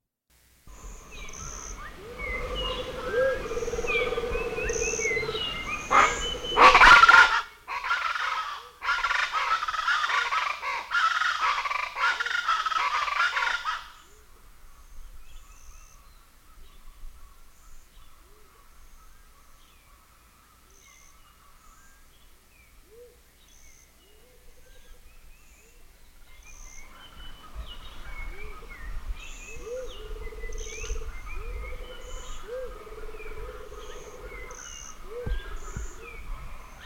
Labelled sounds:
Chestnut-winged Chachalaca (Ortalis garrula)
- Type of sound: song
- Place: Ecoparque Los Besotes, Valledupar, Cesar, Colombia
- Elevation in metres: 500
- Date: 2002-11-11